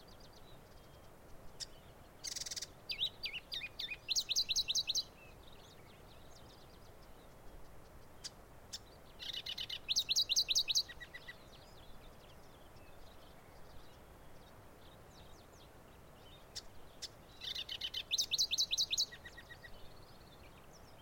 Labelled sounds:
Dusky Sunbird (Cinnyris fuscus)
- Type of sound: song